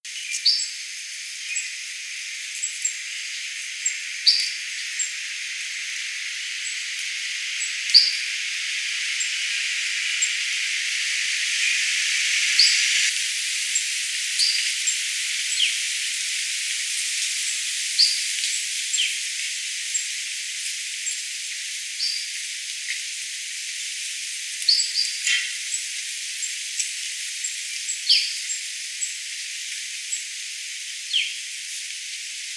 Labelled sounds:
Andaman Bulbul (Brachypodius fuscoflavescens)
- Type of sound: call
- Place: Jodakilaan road and pond, walk along main road, “forested part”, horticultural research farm, South Andaman, India
- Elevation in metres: 6
- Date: 2022-03-13 10:15